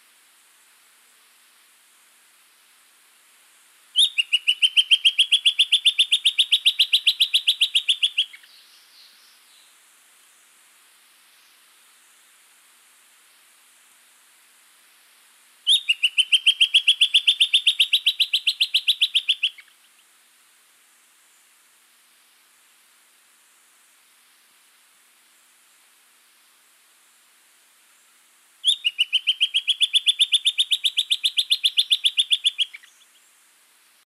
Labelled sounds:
Silvered Antbird (Sclateria naevia)